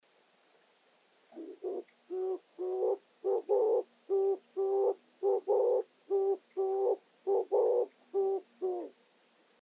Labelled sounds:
Oriental Turtle Dove (Streptopelia orientalis)
- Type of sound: call
- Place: zhejiang, China
- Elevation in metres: 50
- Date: 2023-11-24 16:30
- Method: in net